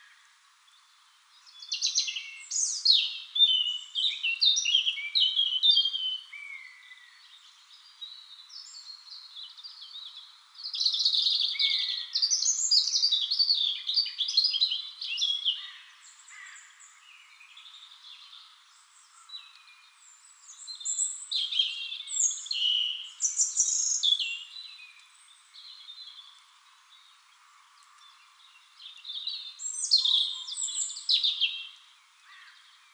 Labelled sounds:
European Robin (Erithacus rubecula)
- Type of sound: song